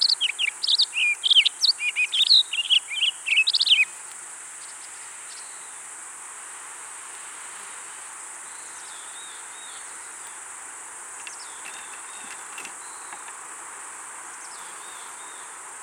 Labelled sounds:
Townsend's Solitaire (Myadestes townsendi)
- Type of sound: song